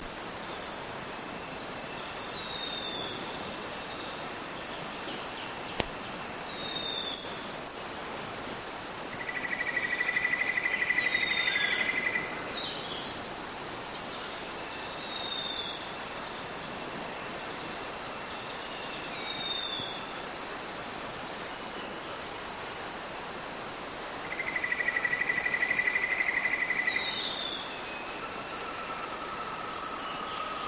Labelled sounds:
Eyebrowed Wren-Babbler (Napothera epilepidota)
- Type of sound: call
- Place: Vu Qang, Ha Tinh Province, Vietnam
- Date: 1994-06-08
- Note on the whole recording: Previously published on AVoCet as AV5330. Certainty: 100%. ID determined by: not specifically indicated; recordist normally sees birds recorded and indicates if any question; matches knowns. GPS: Threatened Birds of Asia. could be song; high pitched whistle